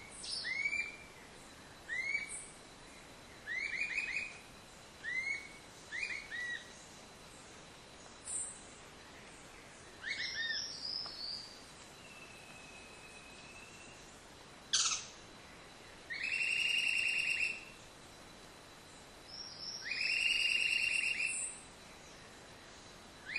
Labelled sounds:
Grey-hooded Attila (Attila rufus)